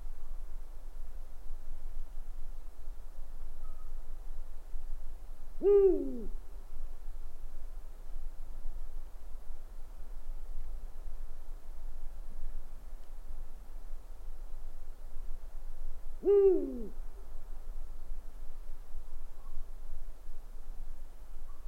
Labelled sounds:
Eurasian Eagle-Owl (Bubo bubo)
- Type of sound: song